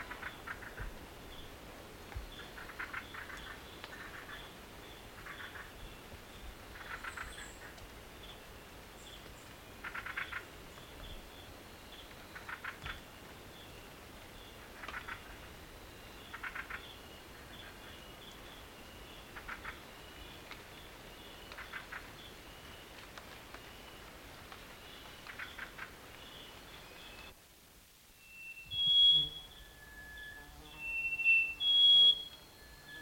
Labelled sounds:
Chestnut-breasted Wren (Cyphorhinus thoracicus)
- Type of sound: song